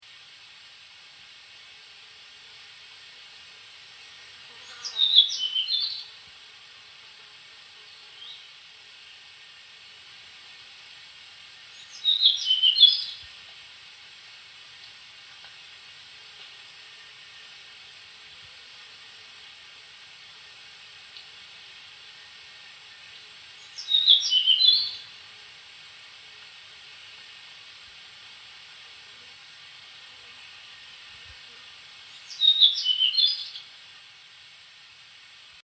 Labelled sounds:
Hainan Blue Flycatcher (Cyornis hainanus)
- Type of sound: song
- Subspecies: hainanus
- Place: Vietnam